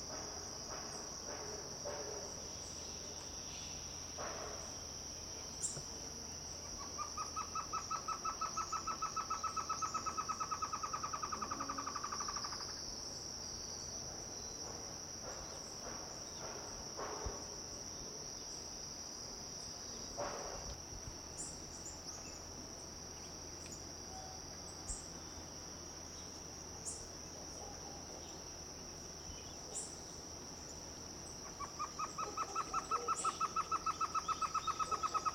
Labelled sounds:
Great Antshrike (Taraba major)
- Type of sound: song